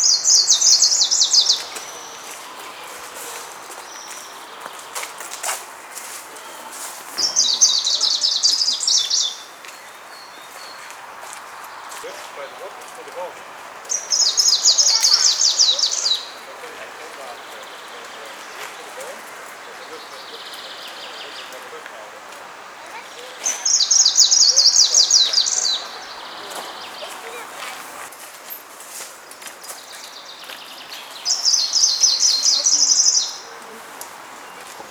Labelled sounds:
Greenish Warbler (Phylloscopus trochiloides)
- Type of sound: song